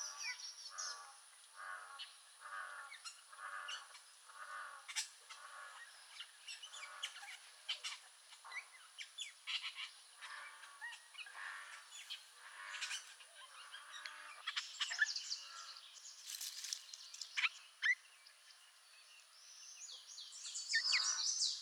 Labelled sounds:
Bullock's Oriole (Icterus bullockii)
- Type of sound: subsong